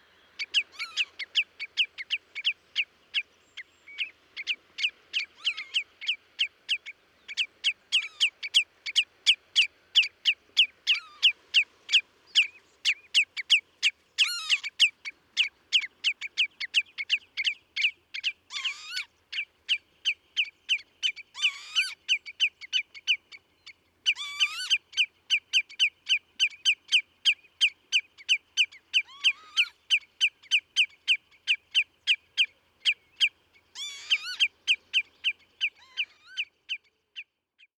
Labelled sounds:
Common Redshank (Tringa totanus)
- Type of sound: alarm call